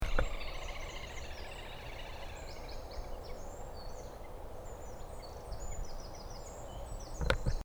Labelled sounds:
Little Grebe (Tachybaptus ruficollis)
- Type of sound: call
- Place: Great Britain (near Empingham), Rutland, England, United Kingdom
- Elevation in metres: 70
- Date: 2019-11-06 08:30
- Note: Call from bird on pond